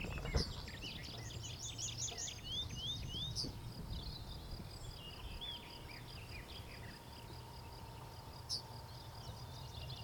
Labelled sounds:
Yellowhammer (Emberiza citrinella)
- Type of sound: call
- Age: adult
- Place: Arrondissement de Quimper (near Scaër), Finistere, Brittany, France
- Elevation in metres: 200
- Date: 2022-04-30 15:30